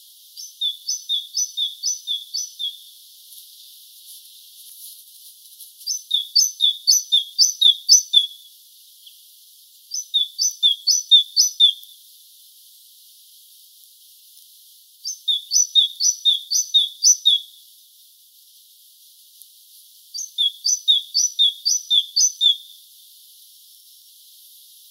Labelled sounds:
Great Tit (Parus major)
- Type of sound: song